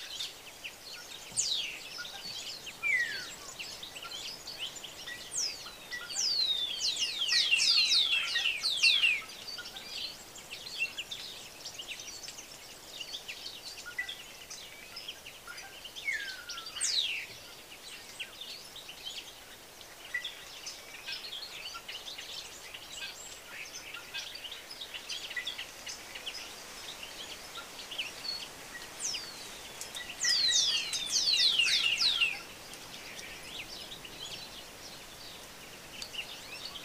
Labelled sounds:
Spotless Starling (Sturnus unicolor)
- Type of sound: call